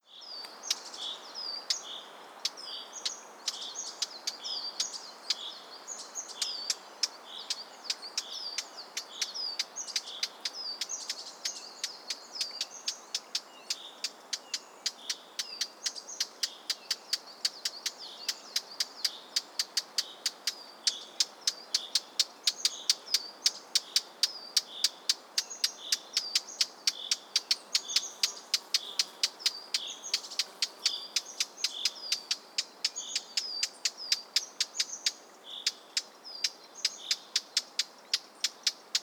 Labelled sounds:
Eurasian Blackcap (Sylvia atricapilla)
- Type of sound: call
- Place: Sainte-Colombe-sur-Guette, Aude, Occitanie, France
- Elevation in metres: 1200
- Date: 2021-05-08 17:15